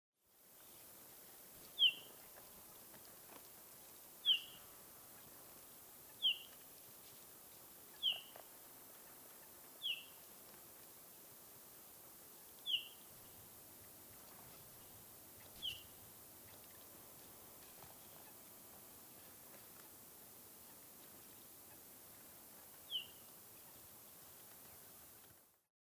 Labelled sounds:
Olive Warbler (Peucedramus taeniatus)
- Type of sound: call
- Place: Rustler Park/Barfoot Park Junction, Chiricahua Mtns, Arizona, United States
- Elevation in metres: 2600
- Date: 2015-03-30 17:00